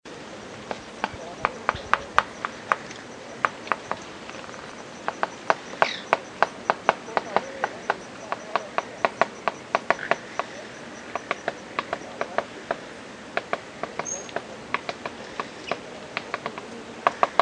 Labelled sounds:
Little Woodpecker (Veniliornis passerinus)
- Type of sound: drumming
- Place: Ribeirão Urupuxete, Carolina, Maranhão, Brazil
- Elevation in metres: 160
- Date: 2004-05-08 11:11
- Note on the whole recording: DCB 475-11d